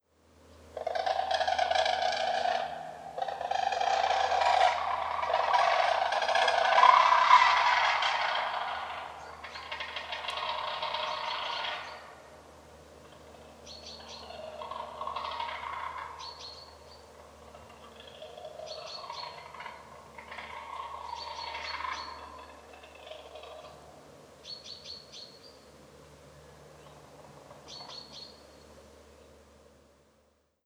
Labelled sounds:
Common Crane (Grus grus)
- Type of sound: alarm call
- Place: Sönnerstgrundet, Umeå, Västerbottens län, Sweden
- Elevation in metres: 0
- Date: 2022-08-23 07:00